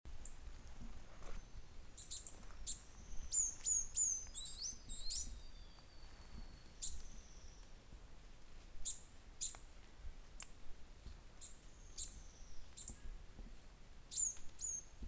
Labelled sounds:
Chestnut-headed Tanager (Thlypopsis pyrrhocoma)
- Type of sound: call, song
- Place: Prefectura de Garabí, Corrientes, Argentina
- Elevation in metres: 40
- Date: 2011-07-22 19:00